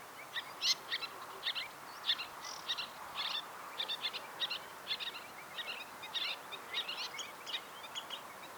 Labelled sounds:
Little Tern (Sternula albifrons)
- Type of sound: flight call
- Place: Cabanas de Tavira (near Cabanas), Tavira, Faro, Portugal
- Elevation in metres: 0
- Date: 2019-05-28 20:48